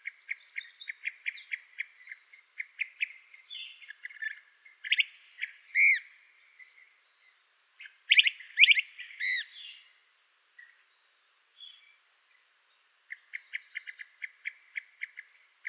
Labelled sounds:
Brown-crested Flycatcher (Myiarchus tyrannulus)
- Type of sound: call